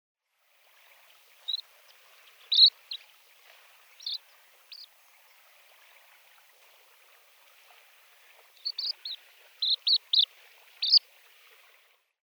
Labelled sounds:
Least Sandpiper (Calidris minutilla)
- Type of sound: flight call
- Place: Salton Sea rock wall, Calipatria, Imperial Co, California, United States
- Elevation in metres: -70
- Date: 2012-03-12 12:39